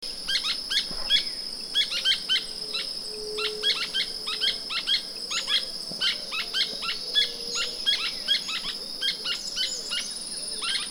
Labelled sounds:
Rusty-backed Spinetail (Cranioleuca vulpina)
- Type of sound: call, song
- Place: Anhembi, São Paulo, Brazil
- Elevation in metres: 460
- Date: 2016-12-14 07:00
- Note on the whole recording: FCF1846 - Fonoteca Casa da Floresta